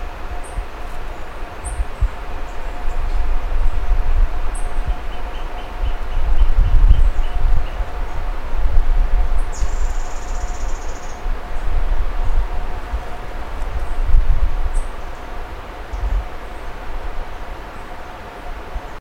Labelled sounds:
Cinnamon Flycatcher (Pyrrhomyias cinnamomeus)
- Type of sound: song